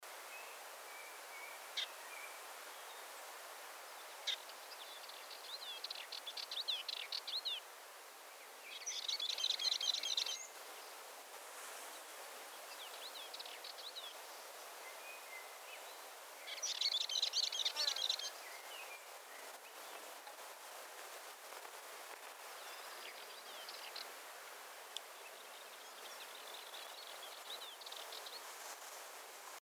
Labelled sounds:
Balearic Warbler (Curruca balearica)
- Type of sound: song
- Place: Pla de Mallorca (near Santa Margalida), Illes Balears, Illes Balears, Spain
- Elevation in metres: 20
- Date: 2016-04-21 17:00
- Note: Singing from lower branch of pine tree